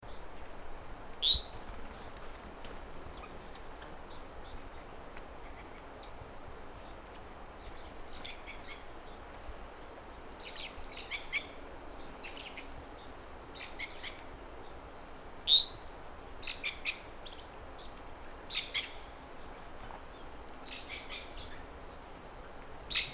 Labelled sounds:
Yellow-olive Flatbill (Tolmomyias sulphurescens)
- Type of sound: call
- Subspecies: sulphurescens
- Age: adult
- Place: Santo Antônio do Pinhal, São Paulo, Brazil
- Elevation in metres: 1100
- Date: 2020-05-14 07:00